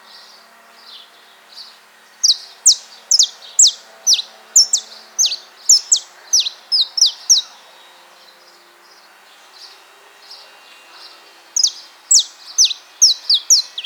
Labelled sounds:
Saffron Finch (Sicalis flaveola)
- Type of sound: song
- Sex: male
- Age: adult
- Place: Brotas, Brotas, São Paulo, Brazil
- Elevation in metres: 650
- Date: 2019-12-22 17:30